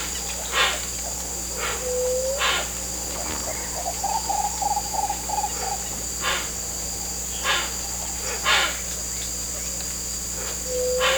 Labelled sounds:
Hoatzin (Opisthocomus hoazin)